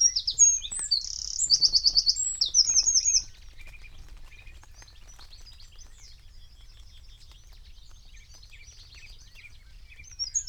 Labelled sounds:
Eurasian Wren (Troglodytes troglodytes)
- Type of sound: song